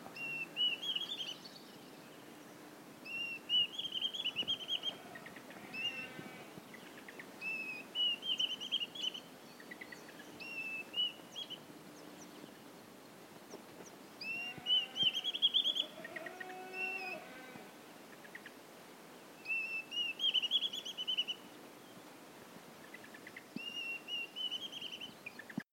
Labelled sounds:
Chestnut-vented Warbler (Curruca subcoerulea)
- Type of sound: mimicing
- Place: Klerksdorp, Southern DC, North West, South Africa
- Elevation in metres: 1400
- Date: 2018-08-23 08:30
- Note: This is exactly as recorded. It sounds like bad Diderick Cuckoo call but must be a bird mimicking. It was in Acacia Thornveld. Only bird I could see in the tree was a Chestnut-vented Tit-babbler